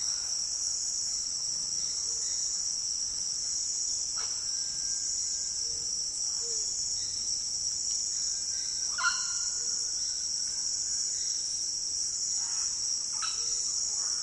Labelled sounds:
Southern Mealy Amazon (Amazona farinosa)